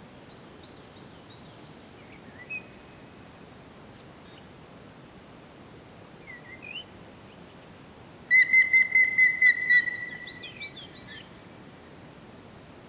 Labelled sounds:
Grey-headed Woodpecker (Picus canus)